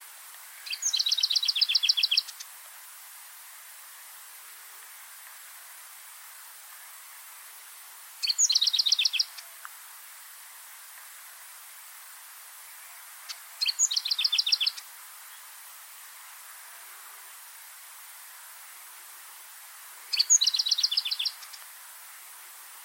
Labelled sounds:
Dusky Sunbird (Cinnyris fuscus)
- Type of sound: song
- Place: Graaff-Reinet (near Kendrew), Western District, Eastern Cape, South Africa
- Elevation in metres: 650
- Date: 2016-04-09 11:00